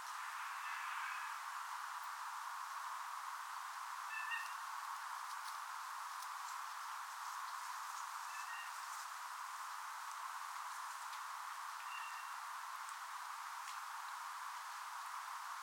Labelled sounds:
Eurasian Coot (Fulica atra)
- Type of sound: flight call